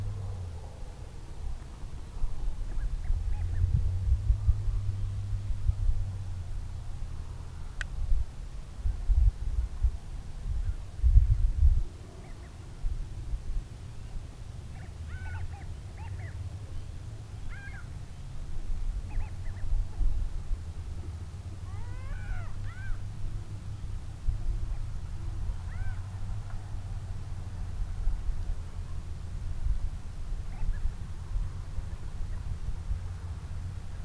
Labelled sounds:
Lesser Scaup (Aythya affinis)
- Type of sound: song
- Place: Lake Frances, Pondera County, Montana, United States
- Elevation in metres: 1200
- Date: 2015-04-09 11:06